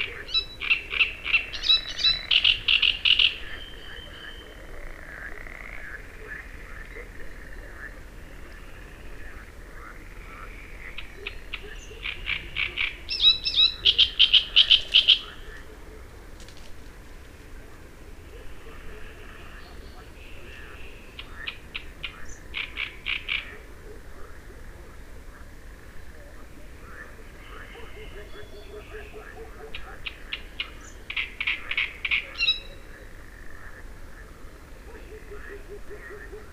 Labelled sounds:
Great Reed Warbler (Acrocephalus arundinaceus)
- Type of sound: song